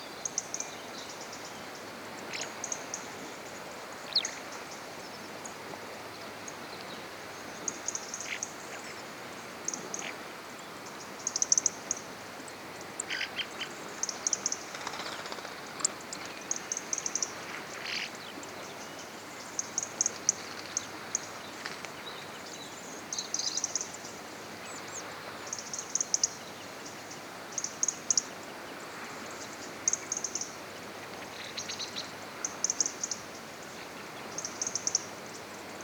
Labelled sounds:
Ring Ouzel (Turdus torquatus)
- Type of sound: nocturnal flight call
- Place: Lège-Cap-Ferret, Gironde, Nouvelle-Aquitaine, France
- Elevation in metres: 10
- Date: 2019-10-22 05:00